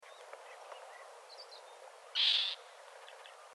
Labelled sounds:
Long-tailed Fiscal (Lanius cabanisi)
- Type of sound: scold
- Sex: female, male
- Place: Chania River below Thika, Kenya
- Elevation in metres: 1400
- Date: 2015-10-23 13:45